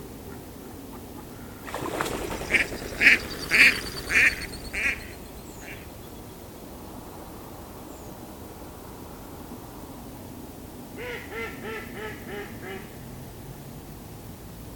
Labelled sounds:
Mallard (Anas platyrhynchos)
- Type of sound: flight call
- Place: Cork, County Cork, Ireland
- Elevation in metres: 0
- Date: 2020-10-25 03:30
- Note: bird taking off at close range, audiomoth